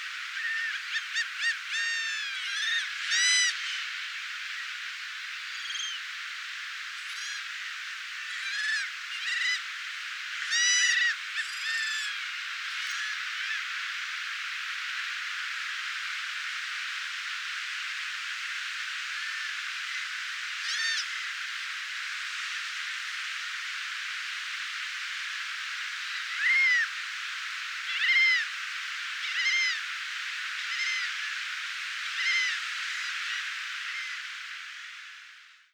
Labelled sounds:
Grey Gull (Leucophaeus modestus)